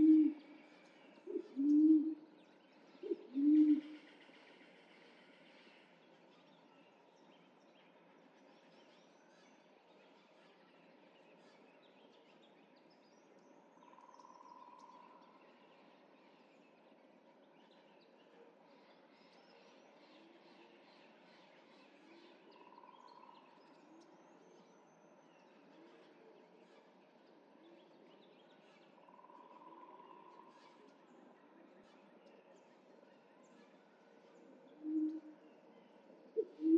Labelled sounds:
Band-tailed Pigeon (Patagioenas fasciata)
- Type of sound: song